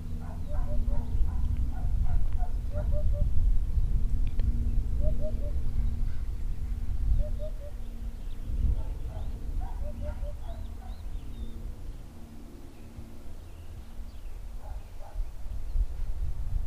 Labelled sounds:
Eurasian Hoopoe (Upupa epops)
- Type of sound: song